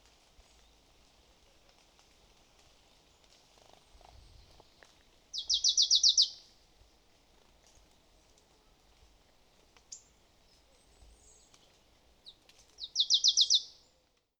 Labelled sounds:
Marsh Tit (Poecile palustris)
- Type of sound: song